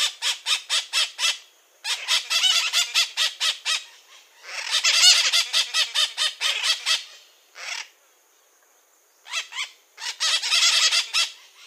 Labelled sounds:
White-eyed Parakeet (Psittacara leucophthalmus)
- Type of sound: call